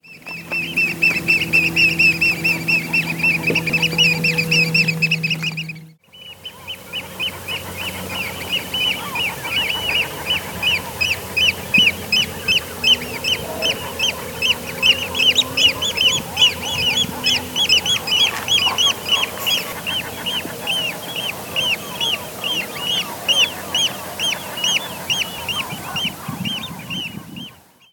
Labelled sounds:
Eurasian Oystercatcher (Haematopus ostralegus)
- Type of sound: call, flight call
- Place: Sacca di Scardovari, Rovigo, Veneto, Italy
- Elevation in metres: 0
- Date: 2024-03-16 16:00